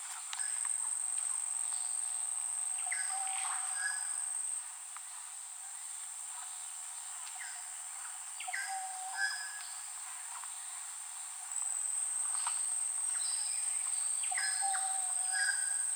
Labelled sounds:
Band-tailed Oropendola (Cacicus latirostris)
- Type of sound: song